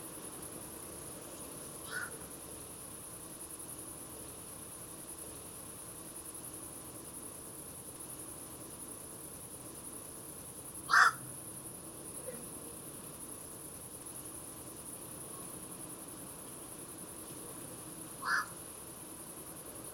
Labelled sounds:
Black-crowned Night Heron (Nycticorax nycticorax)
- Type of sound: flight call, nocturnal flight call
- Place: Coudray, Mayenne, Pays de la Loire, France
- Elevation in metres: 70
- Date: 2021-07-23 23:30